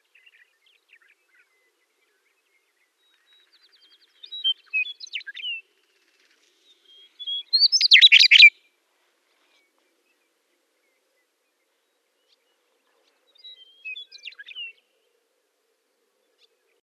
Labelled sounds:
Western Meadowlark (Sturnella neglecta)
- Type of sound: song